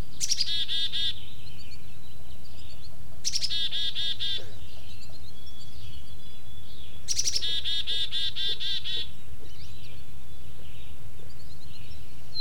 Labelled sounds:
Black-capped Chickadee (Poecile atricapillus)